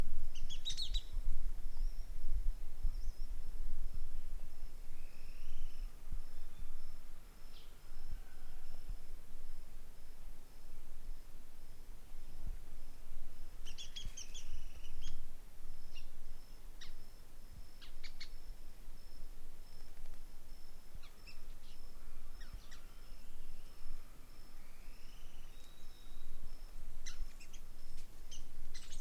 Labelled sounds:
Mouse-colored Tyrannulet (Phaeomyias murina)
- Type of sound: song
- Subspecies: wagae
- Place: Honey Pond, Karanambu Ranch, Guyana
- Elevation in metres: 100
- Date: 2010-03-19 18:15